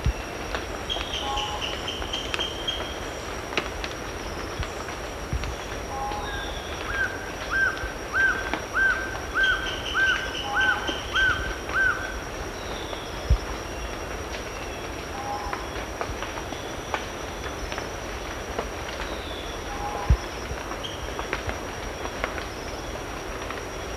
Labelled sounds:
Black-throated Trogon (Trogon rufus)